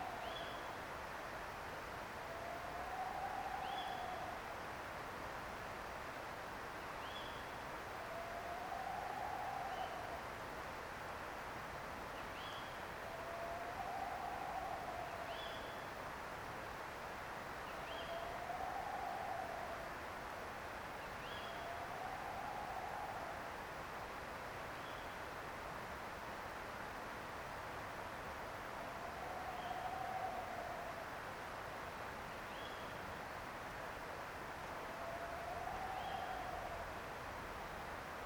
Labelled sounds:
Tawny Owl (Strix aluco)
- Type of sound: song